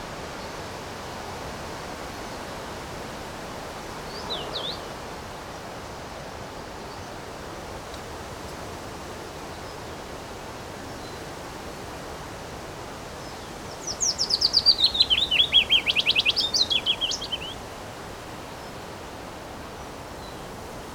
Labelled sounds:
Willow Warbler (Phylloscopus trochilus)
- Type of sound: song